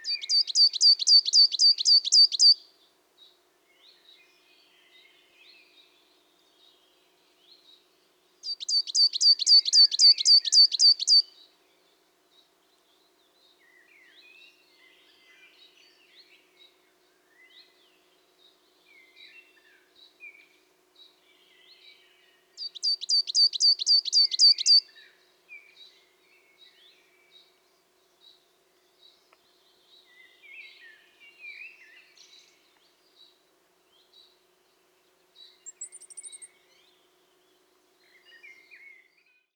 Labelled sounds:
Coal Tit (Periparus ater)